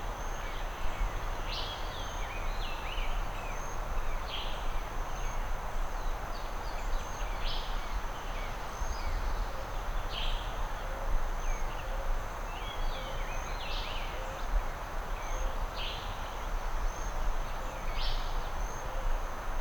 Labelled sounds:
Blue Ground Dove (Claravis pretiosa)
- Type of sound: song